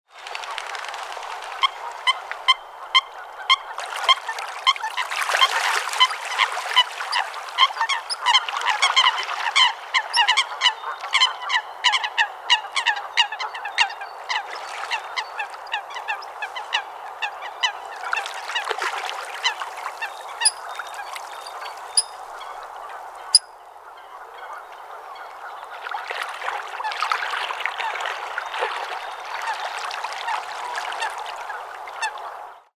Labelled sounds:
Eurasian Coot (Fulica atra)
- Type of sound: call
- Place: Fishers Green, Lea Valley Park, United Kingdom
- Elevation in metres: 20
- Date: 2014-02-10 16:00